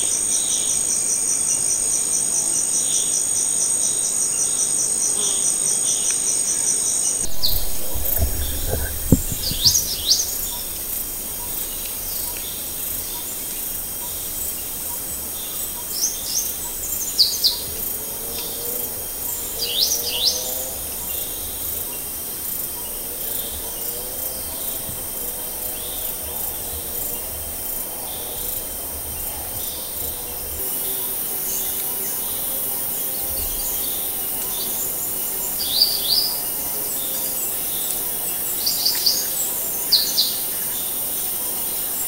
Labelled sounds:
African Shrike-flycatcher (Megabyas flammulatus)
- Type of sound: song